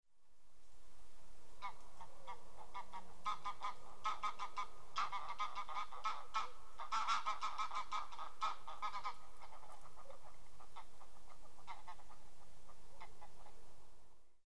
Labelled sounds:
Greylag Goose (Anser anser)
- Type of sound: call
- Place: Akcja Siemianowka Bird Ringing Station (near Siemianowka), Podlaskie Voivodeship, Poland
- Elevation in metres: 150
- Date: 2020-10-24 23:00